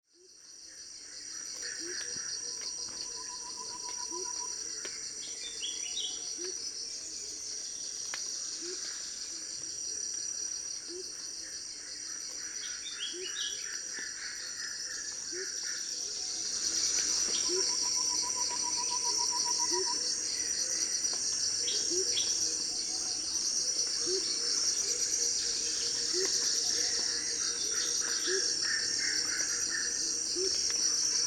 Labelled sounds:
Blue-headed Crested Flycatcher (Trochocercus nitens)
- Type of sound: song
- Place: Nsuta Forest, Ghana
- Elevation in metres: 60
- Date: 2017-11-07 07:06